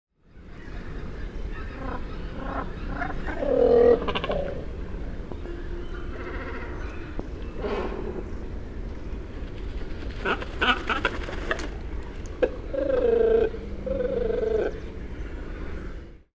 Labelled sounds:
Great Cormorant (Phalacrocorax carbo)
- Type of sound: call
- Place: Woumen, West-Vlaanderen, Belgium
- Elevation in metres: 0
- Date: 2021-03-02 13:30
- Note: Calls at a small colony